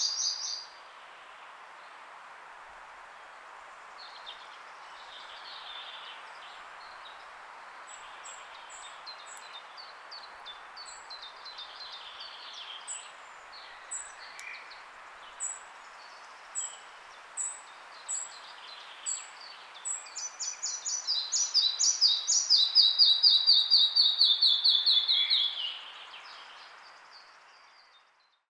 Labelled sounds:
Red-breasted Flycatcher (Ficedula parva)